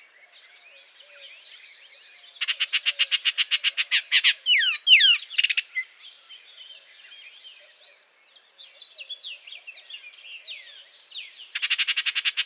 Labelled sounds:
Bullock's Oriole (Icterus bullockii)